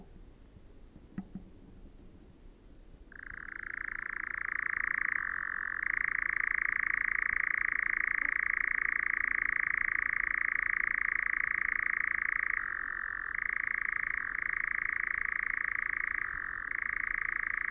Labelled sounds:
European Nightjar (Caprimulgus europaeus)
- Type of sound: song
- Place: Blåvand, Varde Municipality, Region of Southern Denmark, Denmark
- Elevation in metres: 10
- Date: 2020-07-08 23:16